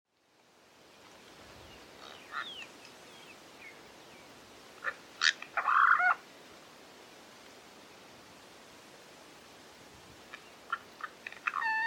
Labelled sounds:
Burchell's Starling (Lamprotornis australis)
- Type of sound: call
- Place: Lake Panic car park, near Skukuza, Kruger National Park, Ehlanzeni District Municipality, Mpumalanga, South Africa
- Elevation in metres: 280
- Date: 1991-08-29 10:00